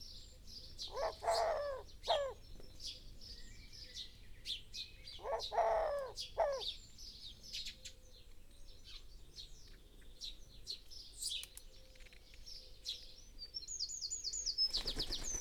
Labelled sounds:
Eurasian Collared Dove (Streptopelia decaocto)